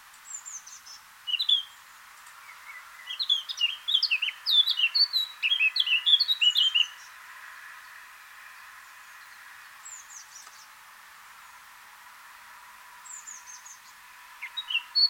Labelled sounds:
Eurasian Blackcap (Sylvia atricapilla)
- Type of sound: song